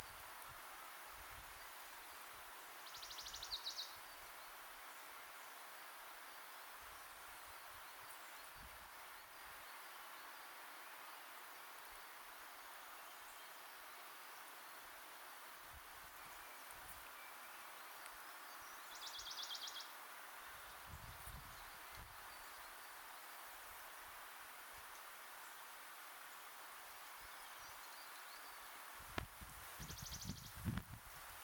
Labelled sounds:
Western Bonelli's Warbler (Phylloscopus bonelli)
- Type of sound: song
- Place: Parc del Laberint d'Horta, Barcelona, Catalunya, Spain
- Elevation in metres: 160
- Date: 2017-04-07 17:00
- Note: Recording filtered to delete background noise. Recorded in a suburban park in Barcelona. Same bird as in recording XC363425